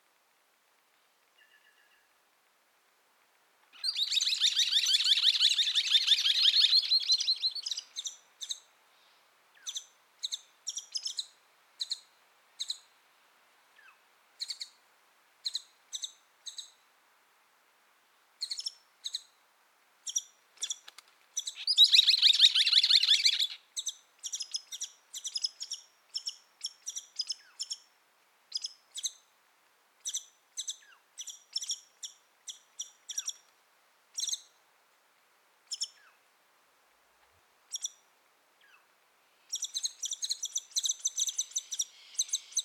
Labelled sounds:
Scimitar-billed Woodcreeper (Drymornis bridgesii)
- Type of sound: call, song, subsong
- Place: Parque Nacional del Gran Chaco Kaa-Iya (near La Sorpresa), Cordillera, Departamento de Santa Cruz, Bolivia
- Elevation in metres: 420
- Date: 2022-05-25 17:16